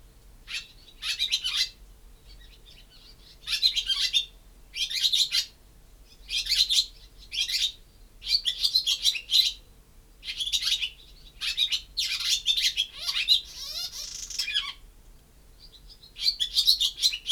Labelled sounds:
Barn Swallow (Hirundo rustica)
- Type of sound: call